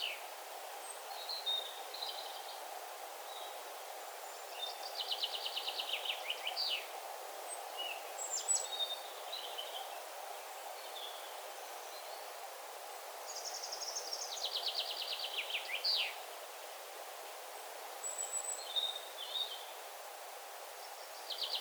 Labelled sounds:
European Robin (Erithacus rubecula)
- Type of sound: song